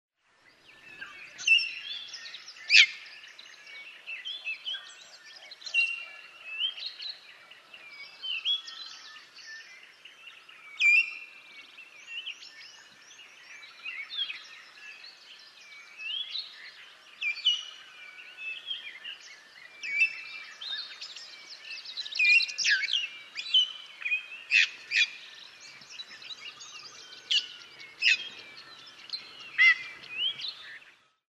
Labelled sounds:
Cape Parrot (Poicephalus robustus)
- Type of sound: call
- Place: Creighton area, Kwazulu-Natal, South Africa
- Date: 2014-10-29 06:00